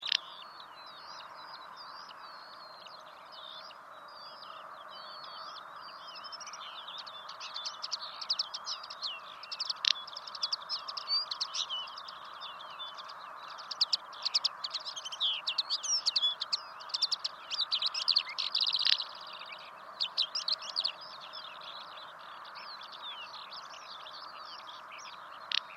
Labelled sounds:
Little Bustard (Tetrax tetrax)
- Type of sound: song
- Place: Timoneda d'Alfés, Lleida, Catalonia, Spain
- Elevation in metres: 190
- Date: 2017-04-14 06:00
- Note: At 0:00, 0:09, 0:18, 0:25